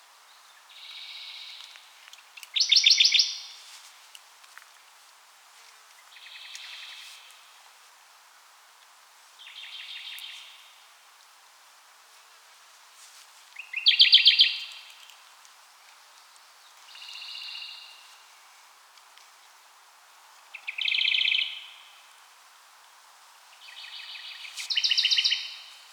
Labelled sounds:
Radde's Warbler (Phylloscopus schwarzi)
- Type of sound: song
- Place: Irkutsky District, Irkutsk Oblast, Russian Federation
- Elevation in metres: 550
- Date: 2019-06-16 18:00